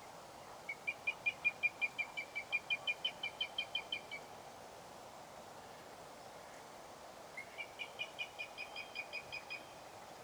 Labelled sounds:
Booted Eagle (Hieraaetus pennatus)
- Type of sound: call
- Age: adult
- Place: Baix Ebre (near Riumar), Tarragona, Catalunya, Spain
- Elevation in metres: 0
- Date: 2024-02-18 11:00